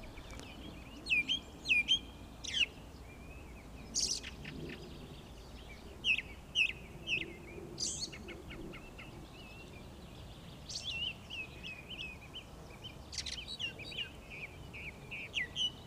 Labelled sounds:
Ring Ouzel (Turdus torquatus)
- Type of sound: song